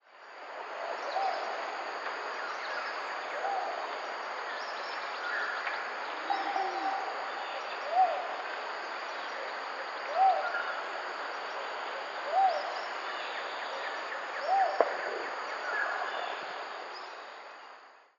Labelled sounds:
Barusan Cuckoo-Dove (Macropygia modiglianii)
- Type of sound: song
- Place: Teupah Barat, Kabupaten Simeulue, Aceh, Indonesia
- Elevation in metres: 20
- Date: 2017-03-27 09:30